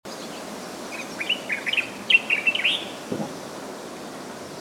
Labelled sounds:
Common Bulbul (Pycnonotus barbatus)
- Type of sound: song
- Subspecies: barbatus
- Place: Tarifa, Cádiz, Andalucía, Spain
- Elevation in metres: 20
- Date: 2017-03-08 09:30